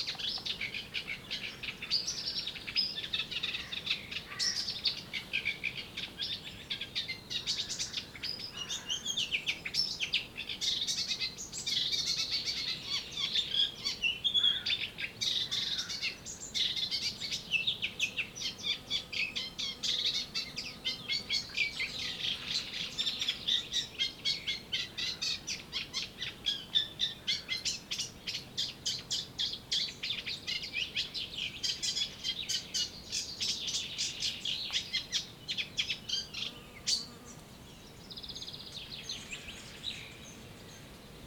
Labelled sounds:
Eurasian Reed Warbler (Acrocephalus scirpaceus)